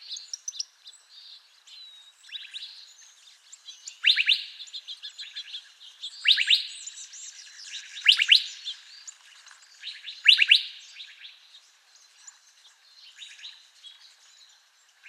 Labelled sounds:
Curve-billed Thrasher (Toxostoma curvirostre)
- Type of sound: call